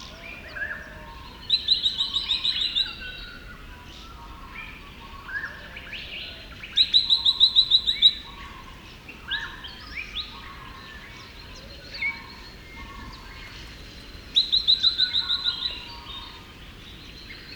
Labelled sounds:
Brown Treecreeper (Climacteris picumnus)
- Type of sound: song